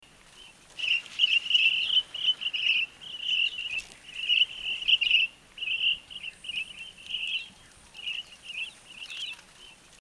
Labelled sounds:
Golden-breasted Starling (Lamprotornis regius)
- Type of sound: call
- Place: Negele - Soda Road, 11 km west of Hudet, Ethiopia
- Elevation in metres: 850
- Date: 2015-01-05 11:00
- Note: natural vocalizations; calls from a flock of six or so birds taking off from low in dense thornscrub